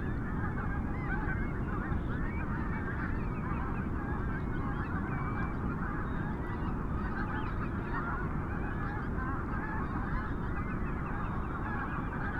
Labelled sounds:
Pink-footed Goose (Anser brachyrhynchus)